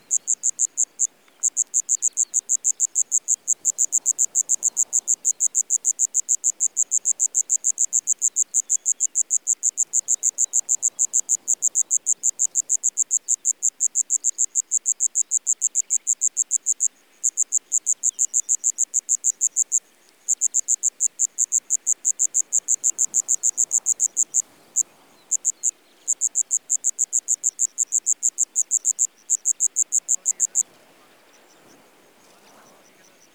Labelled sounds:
Eumodicogryllus theryi
- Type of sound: calling song
- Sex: male
- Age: adult
- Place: (Andalucia), Doñana National park, salt marshes S Choza de Huerta Tejada, 2014-05-13 loc.3, Spain
- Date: 2014-05-13 19:37